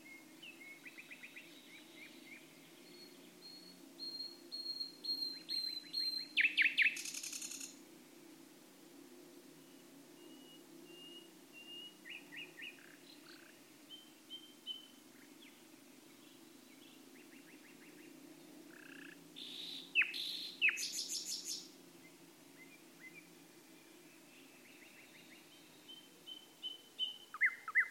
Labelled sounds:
Common Nightingale (Luscinia megarhynchos)
- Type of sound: song